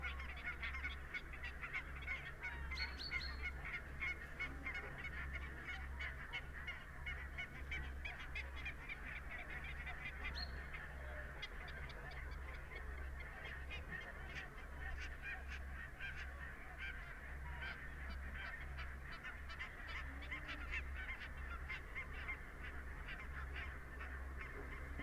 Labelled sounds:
Barnacle Goose (Branta leucopsis)
- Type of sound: call, flight call
- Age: adult
- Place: Caerlaverock WWT, Dumfriesshire, Scotland, United Kingdom
- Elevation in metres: 10
- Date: 2021-01-22 08:20
- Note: Barnacle geese call ... dap 4060s in parabolic to MixPre3 ... not edited ... background noise